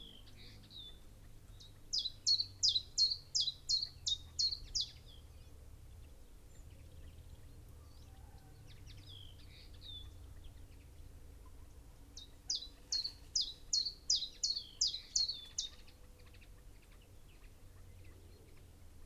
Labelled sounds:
Common Chiffchaff (Phylloscopus collybita)
- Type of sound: song
- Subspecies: collybita
- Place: Ryedale District, (near West Lutton), North Yorkshire, England, United Kingdom
- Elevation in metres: 100
- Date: 2019-04-14 07:10
- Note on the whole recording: Chiffchaff song ... not filtered ... lavalier mics clipped to hedge ... background noise ... taken from extended recording